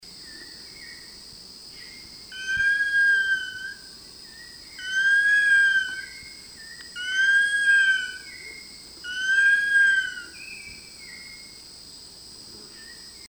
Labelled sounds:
Long-billed Woodcreeper (Nasica longirostris)
- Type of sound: song
- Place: Reserva Extrativista Alto Juruá. Foz do Breu, Brazil
- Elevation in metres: 240
- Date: 1999-09-12 09:30